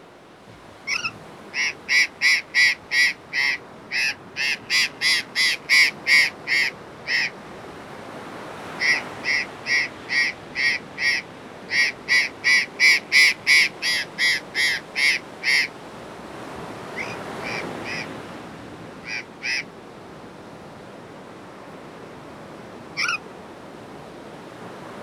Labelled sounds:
Burrowing Parrot (Cyanoliseus patagonus)